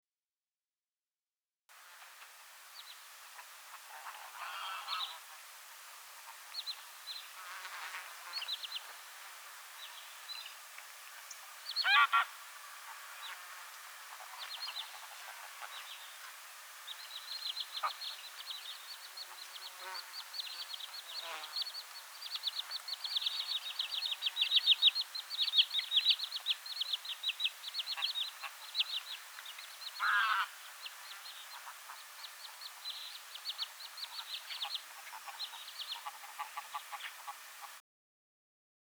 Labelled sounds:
Wood Sandpiper (Tringa glareola)
- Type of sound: flight call
- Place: Kiesgrube Thaining, Landsberg am Lech, Oberbayern, Bayern, Germany
- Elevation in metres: 700
- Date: 2019-07-16 19:43
- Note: calls when moving on the ground. At least five individuals, resting and searching for feed long time, in the meanwhile flying to change places